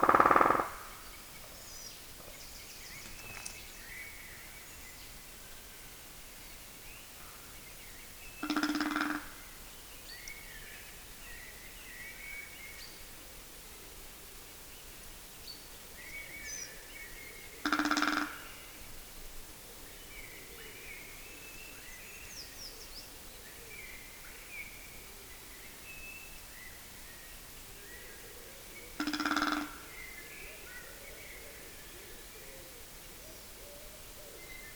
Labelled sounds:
Great Spotted Woodpecker (Dendrocopos major)
- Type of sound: drumming